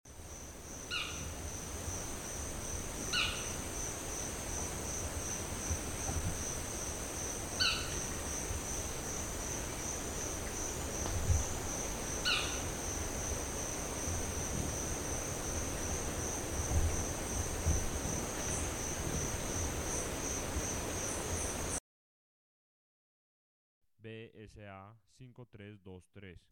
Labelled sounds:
Saffron-crested Tyrant-Manakin (Neopelma chrysocephalum)
- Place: PNN Chiribiquete, cunaré- Amú, Colombia
- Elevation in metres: 350
- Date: 2001-01-02